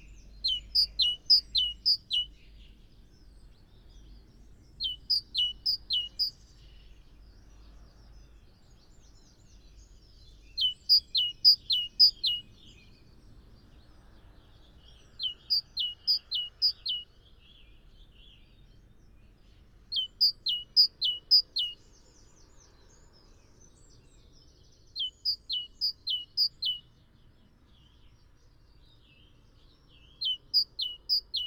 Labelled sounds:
Great Tit (Parus major)
- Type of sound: call